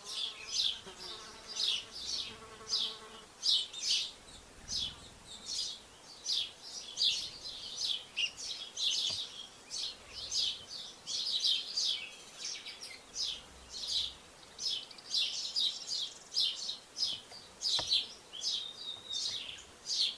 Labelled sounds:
House Sparrow (Passer domesticus)